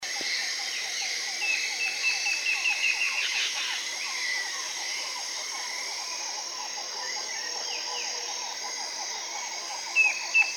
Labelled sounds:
Spix's Warbling Antbird (Hypocnemis striata)
- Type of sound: song
- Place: Serra dos Carajás. Grota Funda road, Brazil
- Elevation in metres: 240
- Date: 2005-10-28 05:53
- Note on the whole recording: terra firme forest - one female song at 1:42 - rest by male